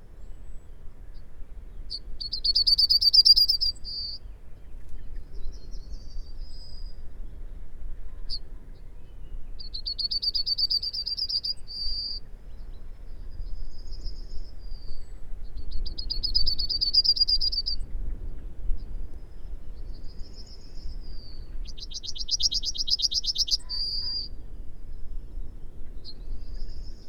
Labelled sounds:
Yellowhammer (Emberiza citrinella)
- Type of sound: song